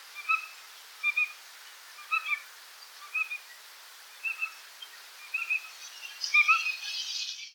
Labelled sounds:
Bar-tailed Godwit (Limosa lapponica)
- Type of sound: nocturnal flight call
- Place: Arrondissement de Chinon (near Savigné-sur-Lathan), Indre-et-Loire, Centre-Val de Loire, France
- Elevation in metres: 90
- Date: 2022-04-25 03:00